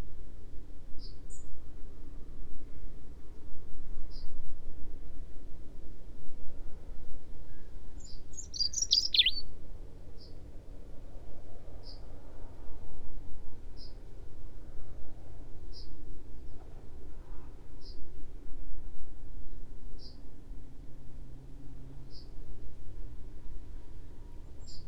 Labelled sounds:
European Robin (Erithacus rubecula)
- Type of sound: song